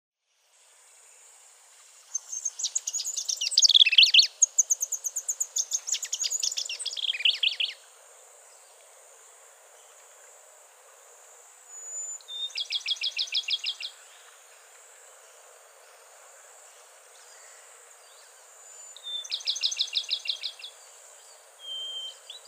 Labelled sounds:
Bachman's Sparrow (Peucaea aestivalis)
- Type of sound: call, song
- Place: Three Lakes WMA, Kenansville, Osceola, Florida, United States
- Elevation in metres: 20
- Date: 2013-07-26 09:33